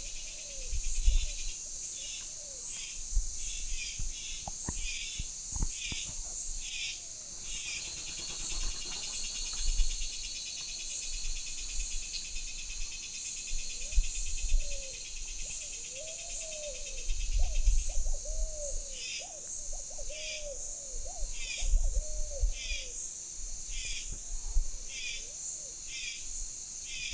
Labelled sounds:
Red-billed Pigeon (Patagioenas flavirostris)
- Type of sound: song